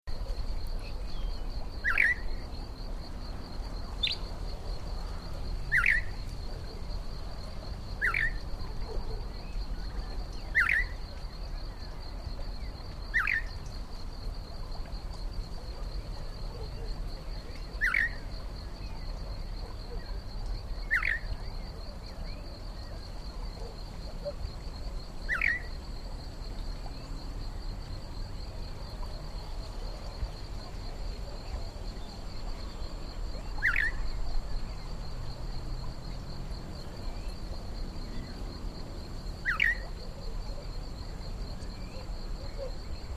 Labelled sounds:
Blue Mockingbird (Melanotis caerulescens)
- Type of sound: song
- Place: San Augustin etla, Mexico
- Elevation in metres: 1650
- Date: 2006-05-22 19:30